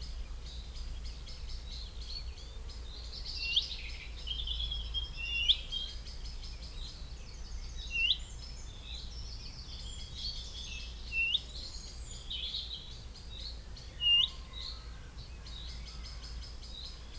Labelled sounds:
Willow Warbler (Phylloscopus trochilus)